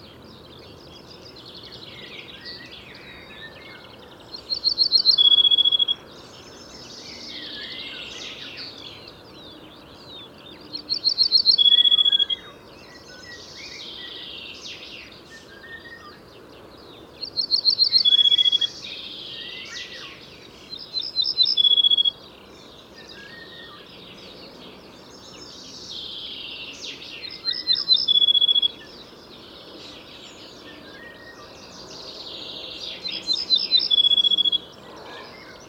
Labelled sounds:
Ortolan Bunting (Emberiza hortulana)
- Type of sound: song